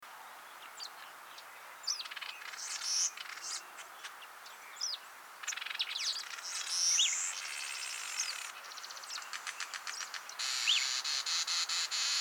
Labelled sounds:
Southern Masked Weaver (Ploceus velatus)
- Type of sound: call, song
- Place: Polokwane Game Reserve, Polokwane, Limpopo, South Africa
- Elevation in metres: 1300
- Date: 2019-10-29 08:39